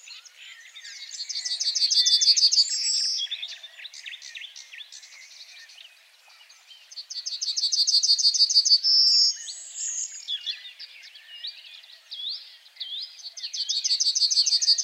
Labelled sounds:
Yellowhammer (Emberiza citrinella)
- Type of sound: song